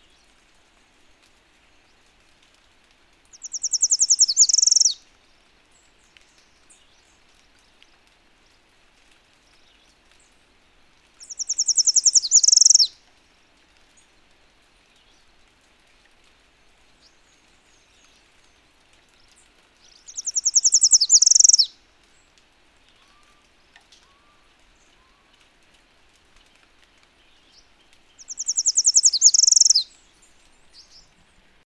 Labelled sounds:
Tropical Parula (Setophaga pitiayumi)
- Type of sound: song